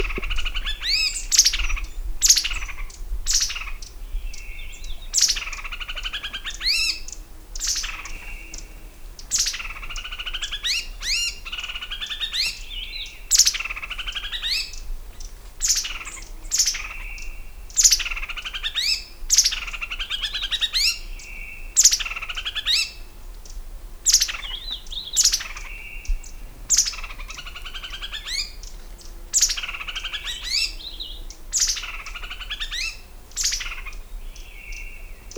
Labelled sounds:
White-whiskered Laughingthrush (Trochalopteron morrisonianum)
- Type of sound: call
- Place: Dasyueshan road, Heping District, Taiwan
- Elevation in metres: 1500
- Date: 2015-03-30 17:00